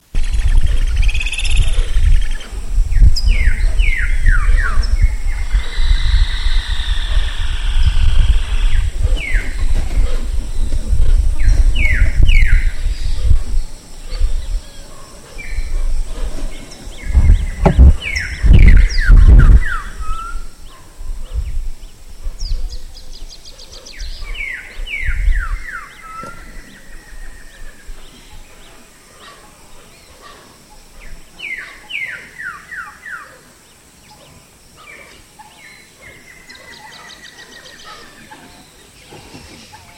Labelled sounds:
Blue-grey Saltator (Saltator coerulescens)
- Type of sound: song
- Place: Amazonia Lodge, Alto Madre de Dios, Peru
- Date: 2004-12-03 07:50
- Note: song of single individual